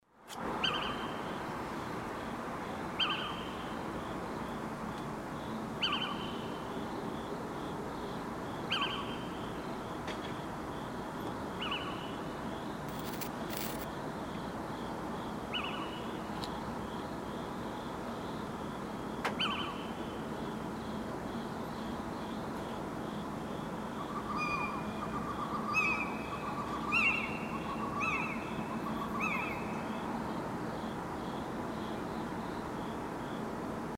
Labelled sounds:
Little Owl (Athene noctua)
- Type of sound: call
- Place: 建欣苑中街 (near Beijing), Bei Jing Shi, China
- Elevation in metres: 40
- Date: 2022-09-30 01:00